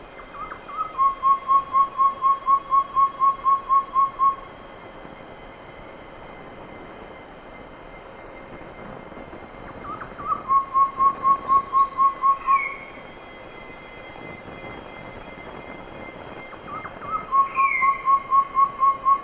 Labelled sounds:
Black-throated Babbler (Stachyris nigricollis)
- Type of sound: song